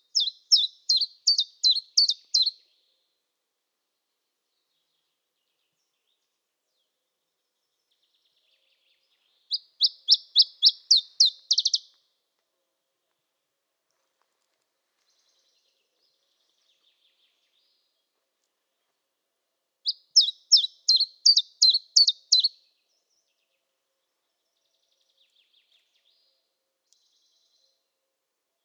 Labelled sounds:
Iberian Chiffchaff (Phylloscopus ibericus)
- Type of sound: song